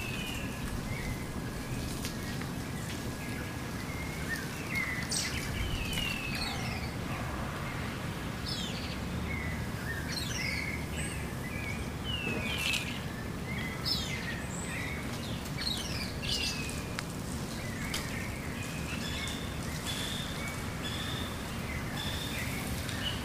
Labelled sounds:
Rufous-backed Thrush (Turdus rufopalliatus)
- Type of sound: song